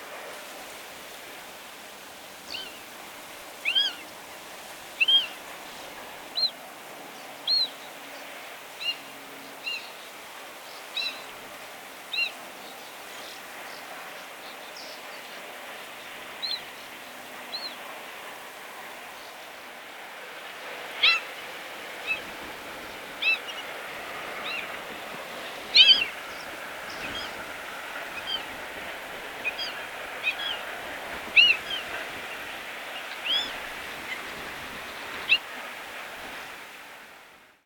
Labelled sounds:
Swamp Harrier (Circus approximans)
- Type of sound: call